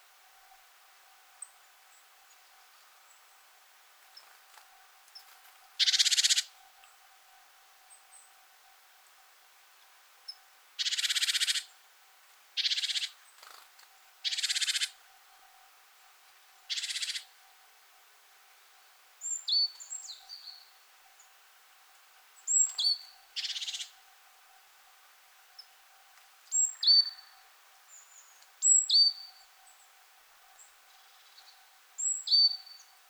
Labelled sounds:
Great Tit (Parus major)